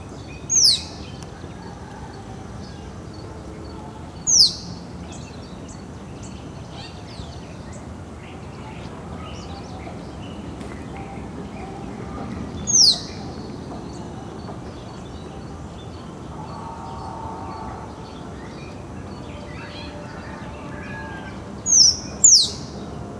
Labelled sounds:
Rose-throated Becard (Pachyramphus aglaiae)
- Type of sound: call
- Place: Parque Estatal Cerro Punhuato, Mexico
- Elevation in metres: 2200
- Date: 2012-06-04 11:30